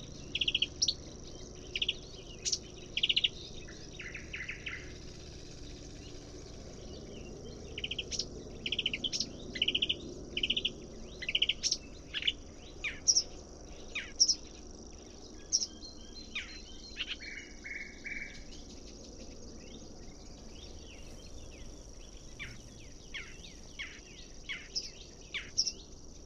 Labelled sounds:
Marsh Warbler (Acrocephalus palustris)